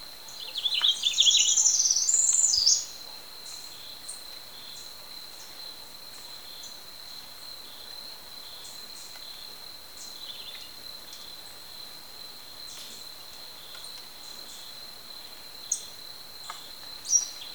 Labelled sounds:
Rufous-naped Greenlet (Pachysylvia semibrunnea)
- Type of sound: call
- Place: Bremen-Cuchillas, Vereda Cruces, Filandia, Quindío, Colombia
- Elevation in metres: 1890
- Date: 2008-02-08 07:35